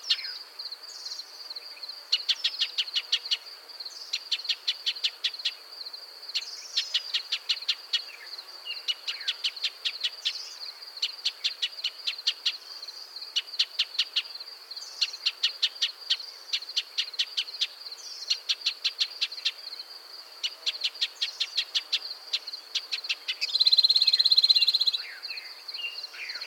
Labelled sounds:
Shining Sunbird (Cinnyris habessinicus)